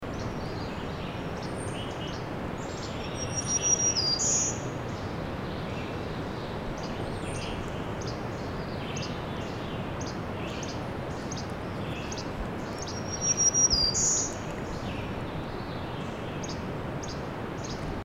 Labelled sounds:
Black-throated Green Warbler (Setophaga virens)
- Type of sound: song
- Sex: male
- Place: Danby (near Spencer), Tompkins County, New York, United States
- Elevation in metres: 500
- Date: 2018-06-14 08:00